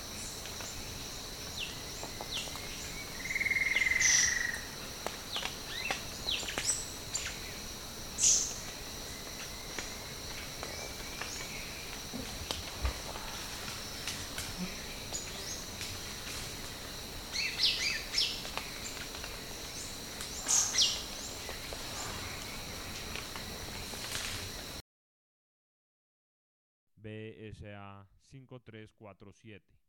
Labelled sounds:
Yellow-green Grosbeak (Caryothraustes canadensis)